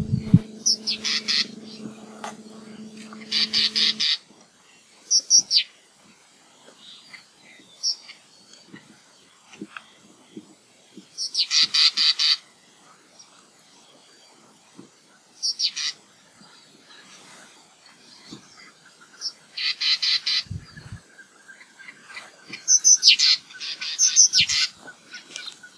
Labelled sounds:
Southern Black Tit (Melaniparus niger)
- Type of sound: call